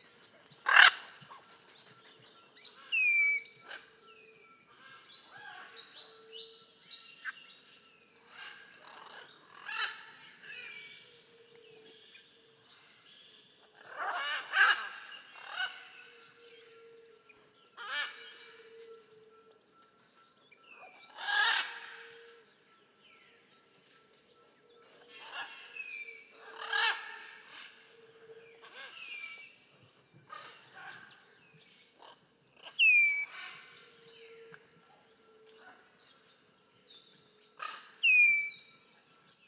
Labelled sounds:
Military Macaw (Ara militaris)
- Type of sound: call